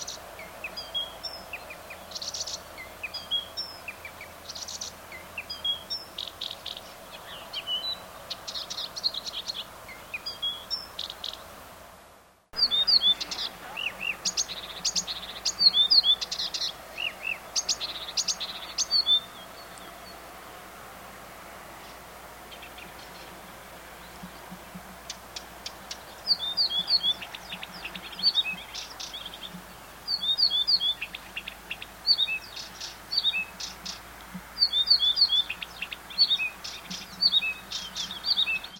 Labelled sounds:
Blyth's Reed Warbler (Acrocephalus dumetorum)
- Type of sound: song